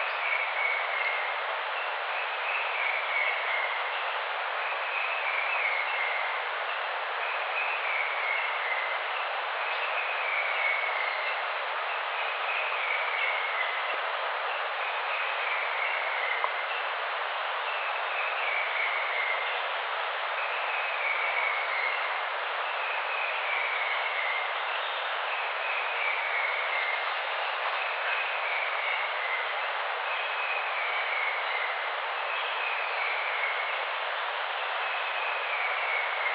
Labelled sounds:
Barred Long-tailed Cuckoo (Cercococcyx montanus)
- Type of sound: call